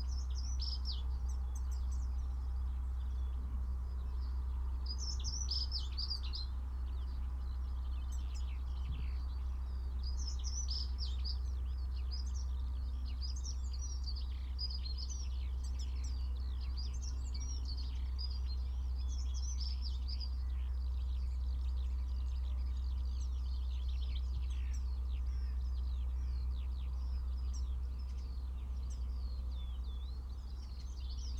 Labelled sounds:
Dunnock (Prunella modularis)